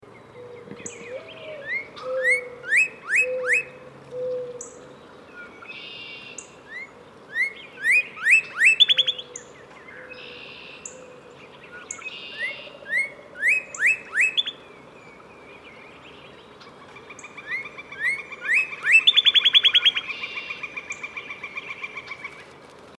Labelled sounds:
Northern Cardinal (Cardinalis cardinalis)
- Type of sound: call
- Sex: male
- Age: adult
- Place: HBHS Hollis, Hillsborough County, New Hampshire, United States
- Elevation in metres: 130
- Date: 2020-04-08 11:00